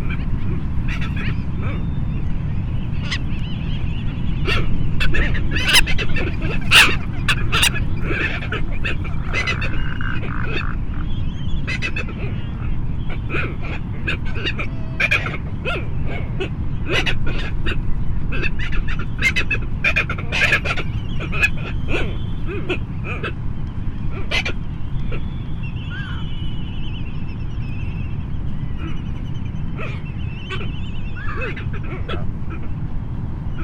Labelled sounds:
Red-tailed Tropicbird (Phaethon rubricauda)
- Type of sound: call